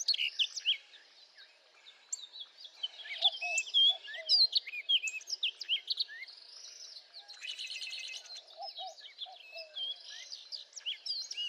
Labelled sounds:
Orchard Oriole (Icterus spurius)
- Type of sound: song